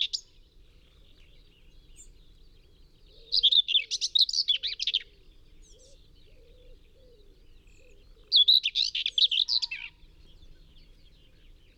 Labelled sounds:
Common Whitethroat (Curruca communis)
- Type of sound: song